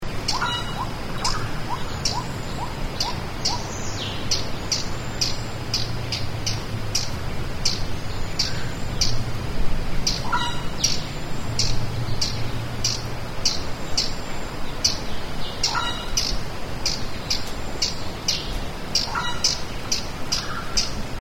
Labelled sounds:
Sunda Bush Warbler (Horornis vulcanius)
- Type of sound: call
- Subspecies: oreophilus
- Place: Mount Kinabalu, Jalan Kinabalu, Sabah, Malaysia
- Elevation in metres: 1800
- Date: 2016-01-26 14:00